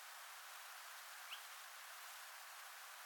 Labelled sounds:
Spotted Crake (Porzana porzana)
- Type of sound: nocturnal flight call
- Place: Albussac, Corrèze, Nouvelle-Aquitaine, France
- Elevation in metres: 440
- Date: 2021-03-25 03:34